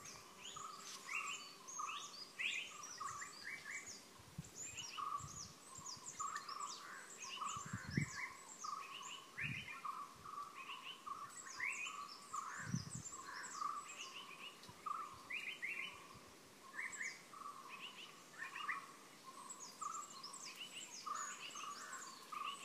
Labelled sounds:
Yellow-browed Bulbul (Acritillas indica)
- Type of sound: call
- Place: Aveda Poppal Wadi, Uttara Kannada, Karnataka, India
- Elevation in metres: 600
- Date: 2015-03-13 08:00
- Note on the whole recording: at least 2 individuals; iphone 4, unedited